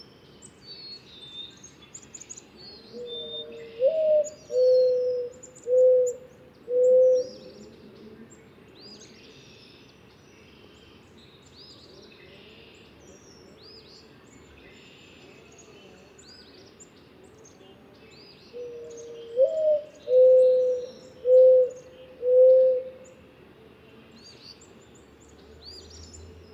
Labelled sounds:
Mourning Dove (Zenaida macroura)
- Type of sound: call, song
- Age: adult
- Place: Beaver Brook Great Meadow, Hollis, Hillsborough County, New Hampshire, United States
- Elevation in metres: 60
- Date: 2021-04-04 08:00